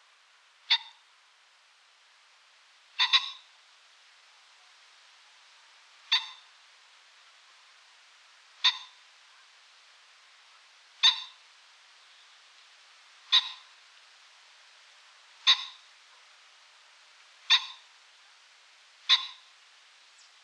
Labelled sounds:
Common Pheasant (Phasianus colchicus)
- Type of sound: call